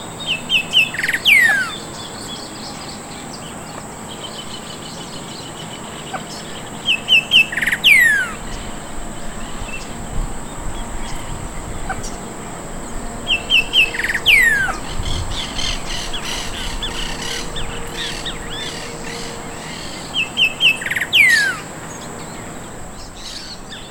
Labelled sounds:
Blue-grey Saltator (Saltator coerulescens)
- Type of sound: song
- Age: adult
- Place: Bosque de los Constituyentes, Rosario, Argentina
- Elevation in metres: 20
- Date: 2024-03-02 08:25
- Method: in the hand
- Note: Vocalizando en los árboles adyacentes al Arroyo Ludueña. Singing in the trees near Arroyo Ludueña